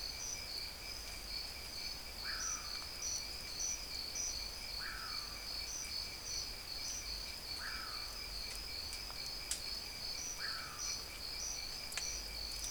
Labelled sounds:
Ocellated Poorwill (Nyctiphrynus ocellatus)
- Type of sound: song